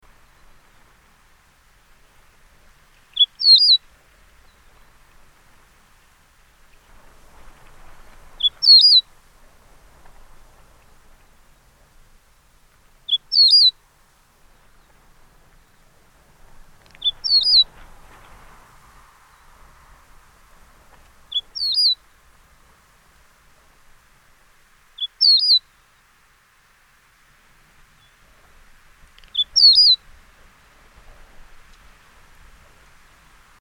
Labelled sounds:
Rufous-naped Lark (Mirafra africana)
- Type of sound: song
- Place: Liuwa Plains NP, Western Province, Zambia
- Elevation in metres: 1000
- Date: 2022-10-15 10:00
- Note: from anthill; wingsnapping audible on two occassions, associated with small jump